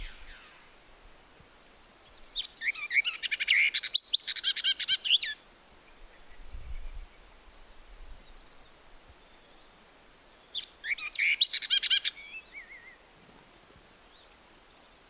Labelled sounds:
Western Orphean Warbler (Curruca hortensis)
- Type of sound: song
- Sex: male
- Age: adult
- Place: Sierra de las Nieves (Zona de Conejeras), Spain
- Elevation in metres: 1100
- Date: 2021-04-30 09:30